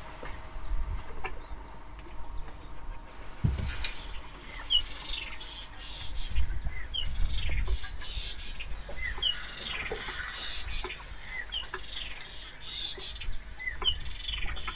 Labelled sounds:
Apolinar's Wren (Cistothorus apolinari)
- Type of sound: song